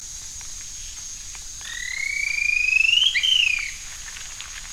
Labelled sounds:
White-crested Spadebill (Platyrinchus platyrhynchos)
- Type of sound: song
- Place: Rio Cristalino Jungle Lodge, Mato Grosso, Brazil
- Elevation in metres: 200
- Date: 2005-07-21 10:00
- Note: ID certainty 100%. (Archiv. tape 372 side A track 36 seq. A)